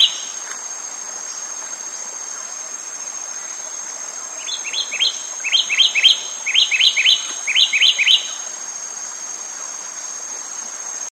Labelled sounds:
Evergreen Forest Warbler (Bradypterus lopezi)
- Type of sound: song